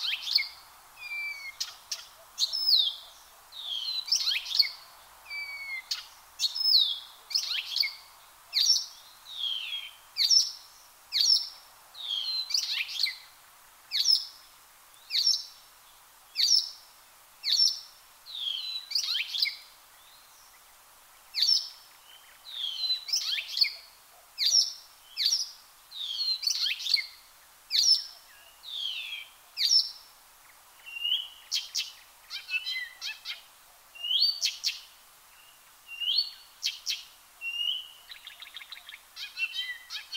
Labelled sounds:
Blyth's Reed Warbler (Acrocephalus dumetorum)